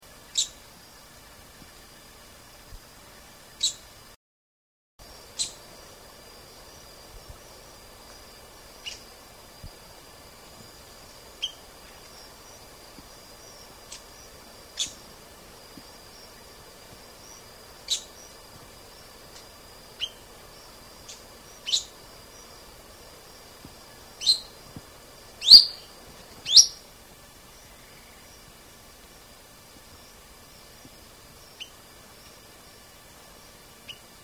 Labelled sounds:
Yellow-olive Flatbill (Tolmomyias sulphurescens)
- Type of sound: call
- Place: Masicurí, near the Río Grande, Santa Cruz, Bolivia
- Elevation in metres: 500
- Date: 1999-12-08 10:20